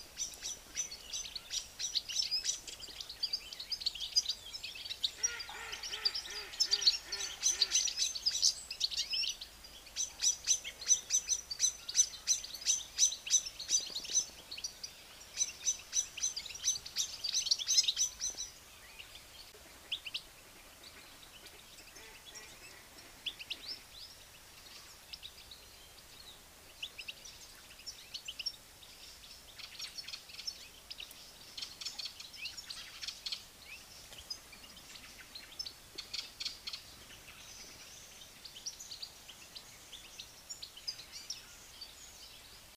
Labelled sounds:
Redwing (Turdus iliacus)